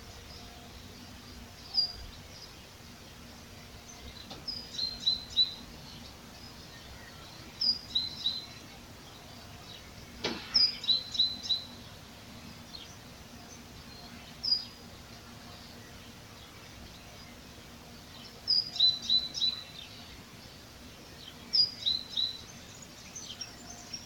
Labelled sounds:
Great Tit (Parus major)
- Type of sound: subsong